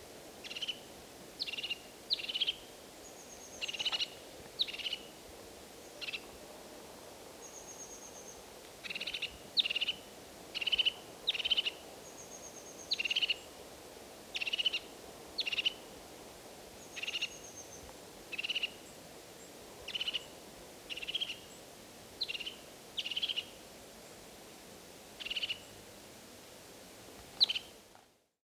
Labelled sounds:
European Crested Tit (Lophophanes cristatus)
- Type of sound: call